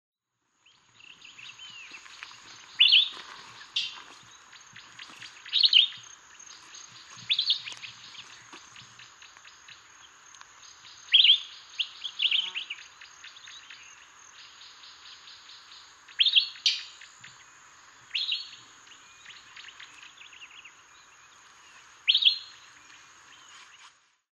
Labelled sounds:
Sombre Greenbul (Andropadus importunus)
- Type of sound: call
- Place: Kurisa Moya, Tzaneen, Limpopo, South Africa
- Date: 2013-02-04 17:00